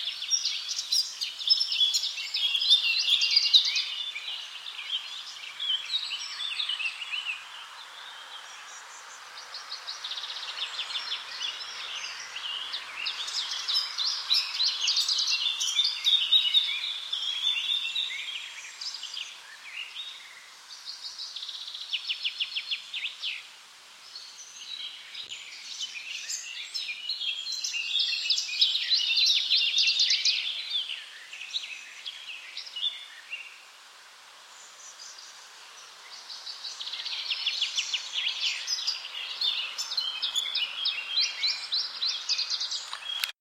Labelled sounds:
Iberian Chiffchaff (Phylloscopus ibericus)
- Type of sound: song